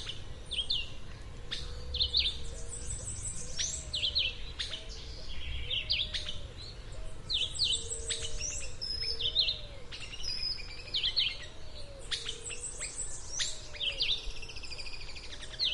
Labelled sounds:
Chivi Vireo (Vireo chivi)
- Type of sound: song